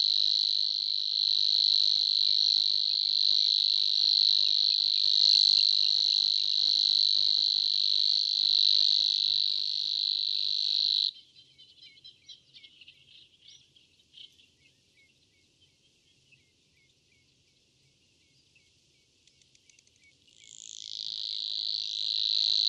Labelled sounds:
Savi's Warbler (Locustella luscinioides)
- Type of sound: song